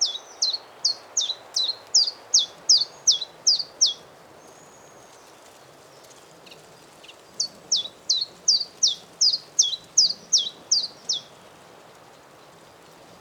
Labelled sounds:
Common Chiffchaff (Phylloscopus collybita)
- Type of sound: song